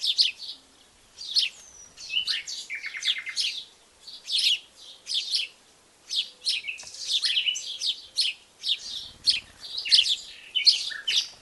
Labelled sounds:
House Sparrow (Passer domesticus)